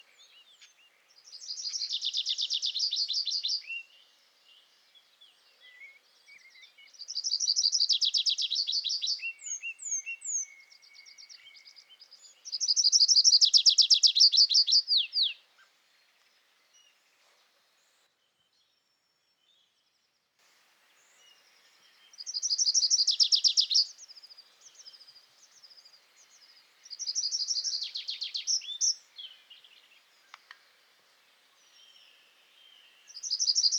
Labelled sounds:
Tree Pipit (Anthus trivialis)
- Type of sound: song, subsong
- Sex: male
- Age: adult
- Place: Arrondissement de Montbard (near Montigny-sur-Armançon), Côte-d'Or, Bourgogne-Franche-Comté, France
- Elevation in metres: 320
- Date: 2023-04-16 07:45
- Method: in the hand